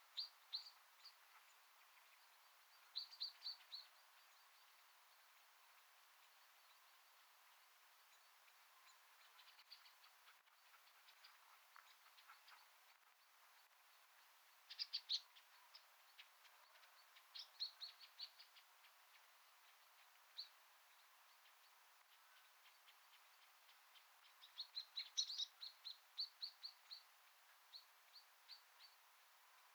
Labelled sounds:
Common Blackbird (Turdus merula)
- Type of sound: call